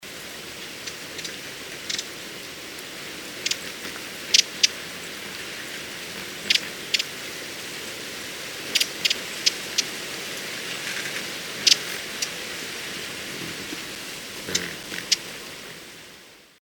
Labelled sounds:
Glittering-bellied Emerald (Chlorostilbon lucidus)
- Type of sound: flight call
- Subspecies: pucherani
- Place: Serra da Capivara National Park, state of Piauí, Brazil
- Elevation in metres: 450
- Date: 2003-07-16 15:32
- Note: Baix‹o do Perna. Semi-deciduous forest in narrow valley formed by rocky cliffs. Male, foraging in 'melosa' flowers